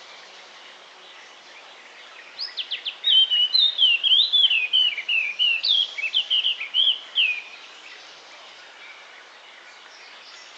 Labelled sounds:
Kikuyu White-eye (Zosterops kikuyuensis)
- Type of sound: song